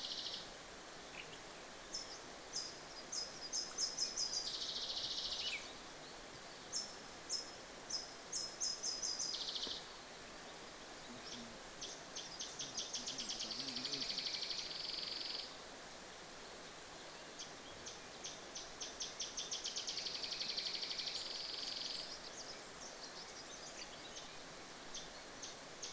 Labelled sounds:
Knysna Warbler (Bradypterus sylvaticus)
- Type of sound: song